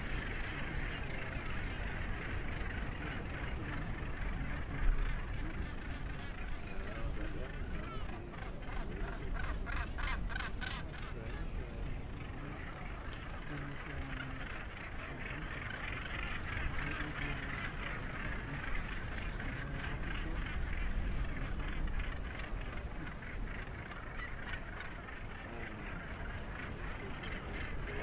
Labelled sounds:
Northern Gannet (Morus bassanus)
- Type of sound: call, flight call
- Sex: female, male
- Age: adult, juvenile
- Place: Great Britain (near Bempton), East Riding of Yorkshire, England, United Kingdom
- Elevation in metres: 70
- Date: 2021-09-25 07:49